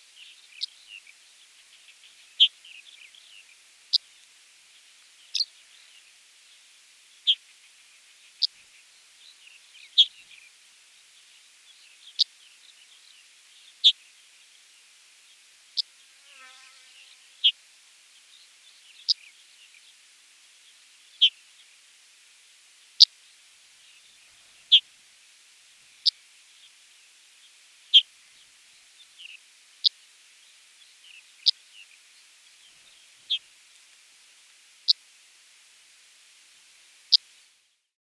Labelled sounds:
Red-headed Bunting (Emberiza bruniceps)
- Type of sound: call